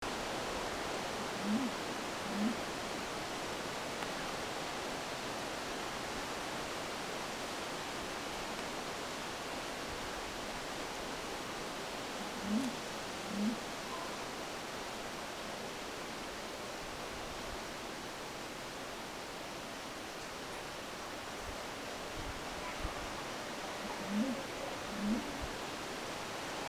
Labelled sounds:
Mountain Imperial Pigeon (Ducula badia)
- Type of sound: song
- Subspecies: badia
- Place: Bukit Fraser, border of Pahang and Selangor, Malaysia
- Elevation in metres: 1250
- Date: 2009-09-26 10:30